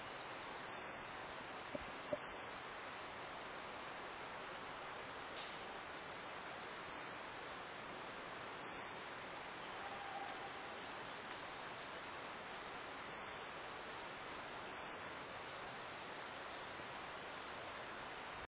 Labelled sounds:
Pygmy Cupwing (Pnoepyga pusilla)
- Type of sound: Song